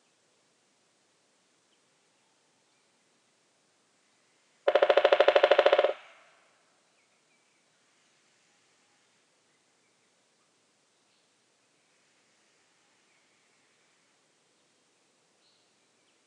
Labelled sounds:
Eurasian Three-toed Woodpecker (Picoides tridactylus)
- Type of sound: drumming